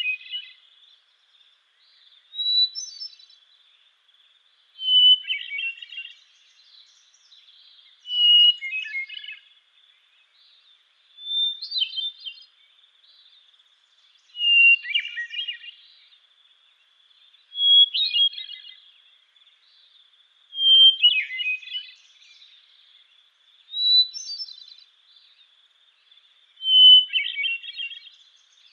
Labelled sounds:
Hermit Thrush (Catharus guttatus)